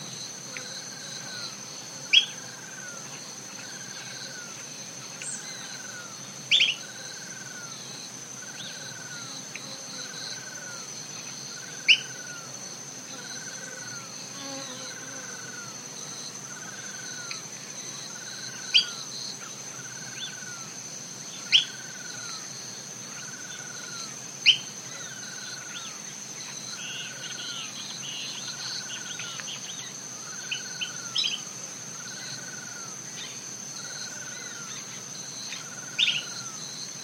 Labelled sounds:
Stripe-necked Tody-Tyrant (Hemitriccus striaticollis)
- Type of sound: song